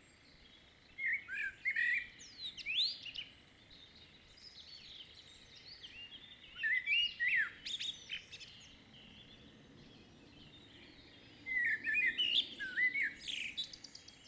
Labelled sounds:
Common Blackbird (Turdus merula)
- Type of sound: song